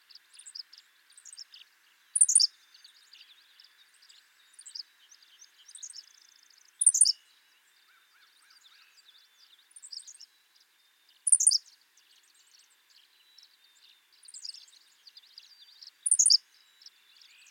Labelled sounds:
Henslow's Sparrow (Centronyx henslowii)
- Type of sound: song